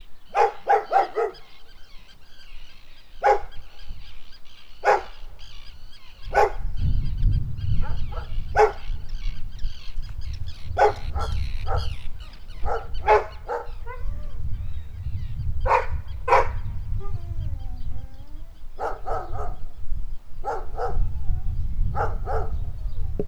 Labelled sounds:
Common Tern (Sterna hirundo)
- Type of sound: flight call
- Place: Porto das Cinco Ribeiras, Angra do Heroísmo, Azores, Portugal
- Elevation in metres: 20
- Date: 2023-07-24 21:14